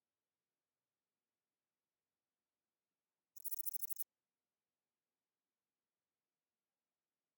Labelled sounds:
Catalan Saddle Bush-cricket (Sorapagus catalaunicus)
- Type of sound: calling song
- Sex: male
- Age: adult
- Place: (Aragon); Puerta de Bonansa, 1.5 km SE of Bonansa, 28VII2021 loc1, Spain
- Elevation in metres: 1380
- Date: 2021-08-14 12:22
- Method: studio recording